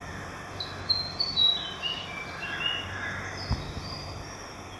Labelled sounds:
White-spotted Fantail (Rhipidura albogularis)
- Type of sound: song
- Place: NS Road No. 10, Juhu Scheme, Mumbai, Maharashtra, India
- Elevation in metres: 0
- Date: 2015-05-20 04:49
- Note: The only change done to the recording is amplifying using Audacity. I recorded this at 4:49 in the morning from my room (on the 5th floor), unfortunately I couldn't see the bird